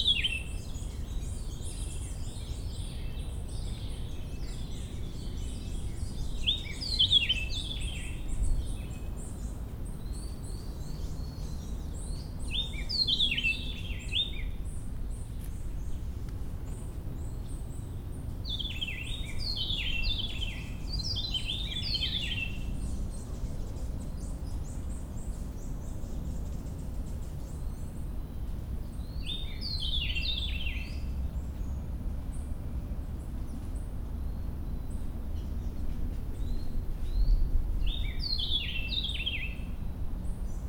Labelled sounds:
Rufous-breasted Wren (Pheugopedius rutilus)